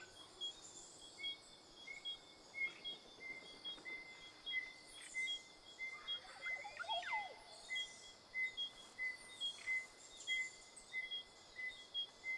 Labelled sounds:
Stripe-breasted Wren (Cantorchilus thoracicus)
- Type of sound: call
- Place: San Miguel, Provincia de Alajuela, Costa Rica
- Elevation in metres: 1000
- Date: 2018-11-27 07:00
- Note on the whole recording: Unedited recording. ME66+H5N. Psarocolius montezuma 0:06